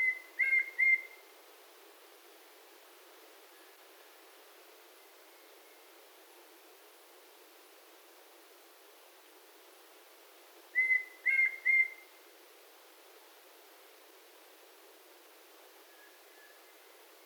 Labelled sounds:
White-bellied Antpitta (Grallaria hypoleuca)
- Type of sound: song